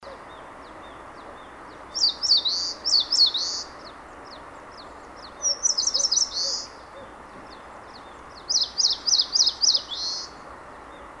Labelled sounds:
Eastern Crowned Warbler (Phylloscopus coronatus)
- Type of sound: song
- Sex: male
- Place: Wolpyeong-dong area, West Daejeon, South Korea
- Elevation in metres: 50
- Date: 2014-05-04 09:00